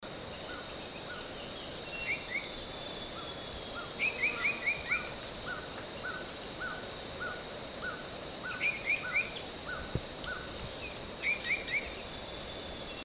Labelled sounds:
Amazonian Trogon (Trogon ramonianus)
- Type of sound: song
- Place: Bosque Camino A Puerto Arturo - Solano, Caqueta, Colombia
- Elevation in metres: 240
- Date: 2022-02-20 14:30